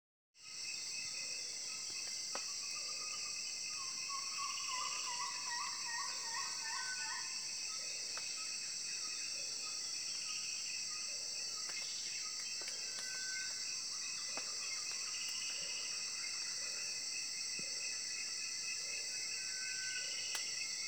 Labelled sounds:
Red-billed Dwarf Hornbill (Lophoceros camurus)
- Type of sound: song
- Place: Monkoto, Monkoto, Tshuapa, Congo (Democratic Republic)
- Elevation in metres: 360
- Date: 2017-09-21 08:30